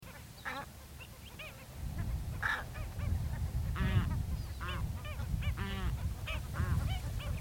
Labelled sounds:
Australian White Ibis (Threskiornis molucca)
- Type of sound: call
- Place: Werribee Treatment Plant, Victoria, Australia
- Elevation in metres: 0
- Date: 2022-02-06 08:30
- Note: A bird calling several times while feeding at a wetland occupied by a wide variety of waders and water birds